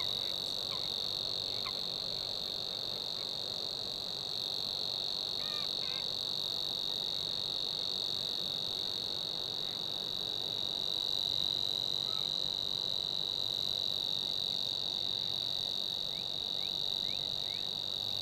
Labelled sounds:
Savi's Warbler (Locustella luscinioides)
- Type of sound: song